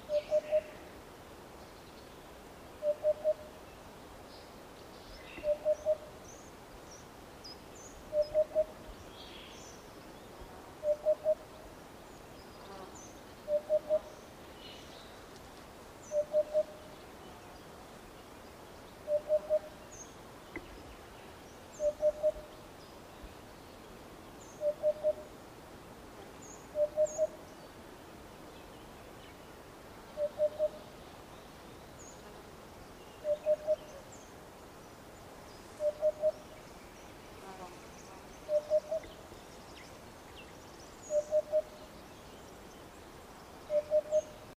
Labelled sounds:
Eurasian Hoopoe (Upupa epops)
- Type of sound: song